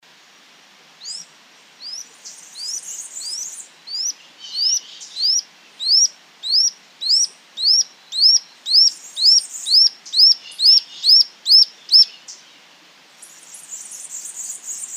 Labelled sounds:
Lanceolated Monklet (Micromonacha lanceolata)
- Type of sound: song
- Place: Entraz Trail, Villa Rica, Pasco, Peru
- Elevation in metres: 1450
- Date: 2009-11-22 17:00